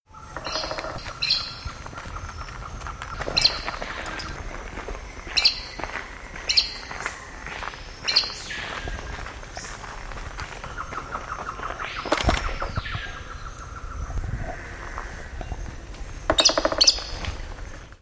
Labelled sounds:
Black-necked Aracari (Pteroglossus aracari)
- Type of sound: song
- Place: La Escalera, Bolívar, Venezuela
- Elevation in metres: 1400
- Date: 2014-01-23 00:00